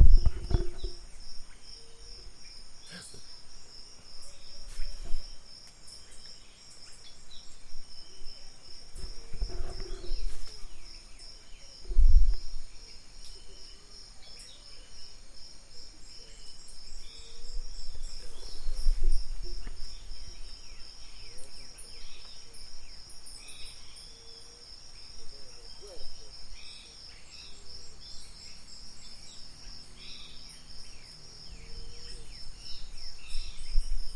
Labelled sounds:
Purple Honeycreeper (Cyanerpes caeruleus)
- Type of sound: call